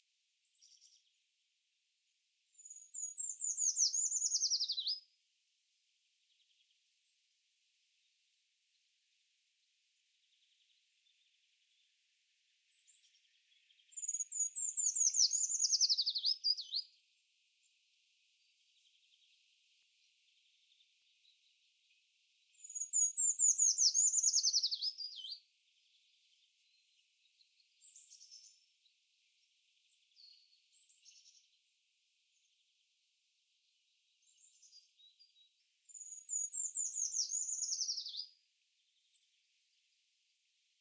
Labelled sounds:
Eurasian Treecreeper (Certhia familiaris)
- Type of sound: song
- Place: Streganz, Dorf (near Heidesee), Brandenburg, Germany
- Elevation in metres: 40
- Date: 2021-02-24 14:13